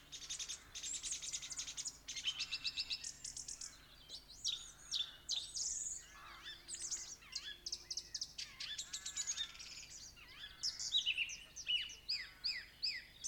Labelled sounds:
Song Thrush (Turdus philomelos)